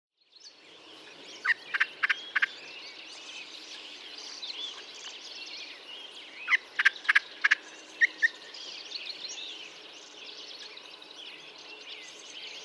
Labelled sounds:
Chilean Mockingbird (Mimus thenca)
- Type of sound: song
- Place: Laguna de Santa Elena, Quillón, Chile
- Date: 2018-12-06 06:00